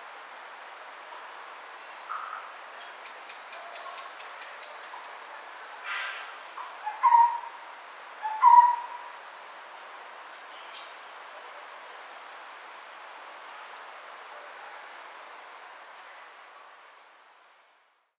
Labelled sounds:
Lineated Barbet (Psilopogon lineatus)
- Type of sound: call